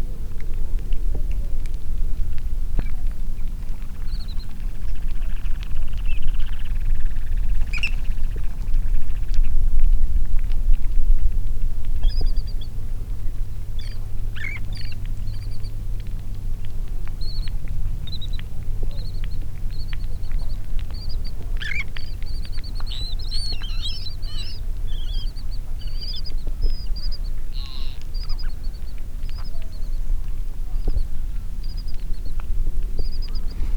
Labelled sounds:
Lesser Crested Tern (Thalasseus bengalensis)
- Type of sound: call